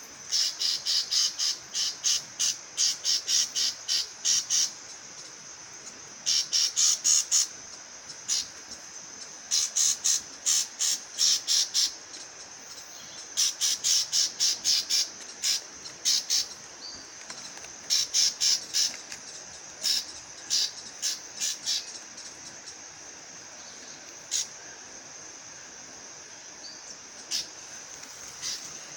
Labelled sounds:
Bay Wren (Cantorchilus nigricapillus)
- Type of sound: alarm call